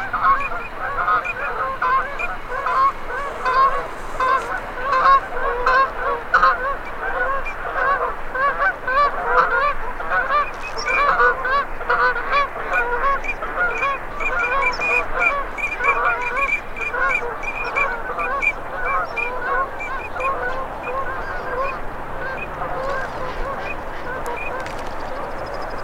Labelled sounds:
Green-winged Teal (Anas carolinensis)
- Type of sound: call